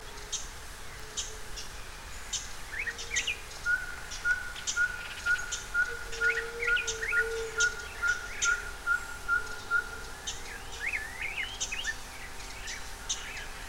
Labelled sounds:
Colima Pygmy Owl (Glaucidium palmarum)
- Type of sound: song
- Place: Panuco road, Sinaloa, Mexico
- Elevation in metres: 600
- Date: 2002-04-04 08:30